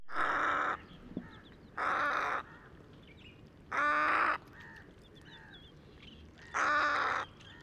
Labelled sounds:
Western Reef Heron (Egretta gularis)
- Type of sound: call
- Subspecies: schistacea
- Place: Kalba, Sharjah, United Arab Emirates
- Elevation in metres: 0
- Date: 2022-10-27 13:00